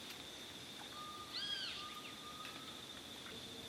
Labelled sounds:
Undulated Tinamou (Crypturellus undulatus)
- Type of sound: song
- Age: adult
- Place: Caturaí-Goiás Rio dos peixes, Brazil
- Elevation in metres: 700
- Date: 2023-05-09 6:26
- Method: in the hand